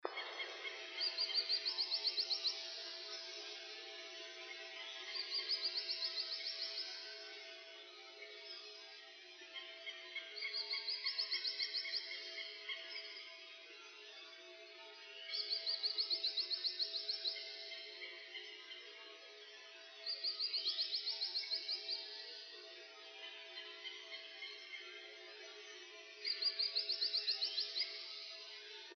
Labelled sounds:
White-lored Tyrannulet (Ornithion inerme)
- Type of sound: song
- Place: Praia dos Indianos, Guadalupe, Piaui state, Brazil